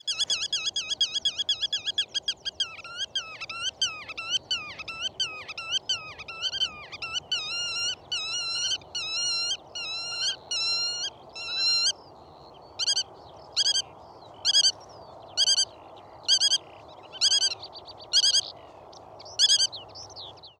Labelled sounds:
Black-tailed Godwit (Limosa limosa)
- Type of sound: call, song
- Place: Herculesdammarna, Kristianstad Skåne län, Sweden
- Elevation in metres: 0
- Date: 2019-05-28 06:30